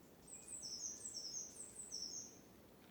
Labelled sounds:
Eurasian Blue Tit (Cyanistes caeruleus)
- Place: Córdoba (near Santa María de Trassierra), Córdoba, Andalucía, Spain
- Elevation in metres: 600
- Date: 2021-12-23 12:00
- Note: Hello, is this some kind of tit or I may be wrong? Thanks